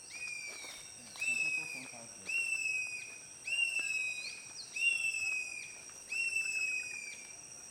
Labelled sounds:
Long-tailed Hawk (Urotriorchis macrourus)
- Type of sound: call
- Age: juvenile
- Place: Atewa Farmbush, Sagyimase, Ghana
- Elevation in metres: 500
- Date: 2021-10-29 08:00